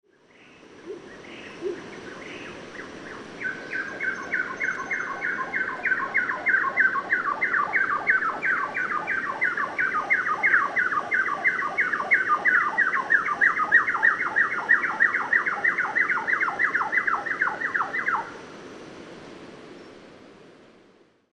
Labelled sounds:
Giant Honeyeater (Gymnomyza brunneirostris)
- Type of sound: song
- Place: FEA Tower Trail, Colo y Suva, Viti Levu, Fiji
- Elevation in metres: 280
- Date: 2012-06-23 13:51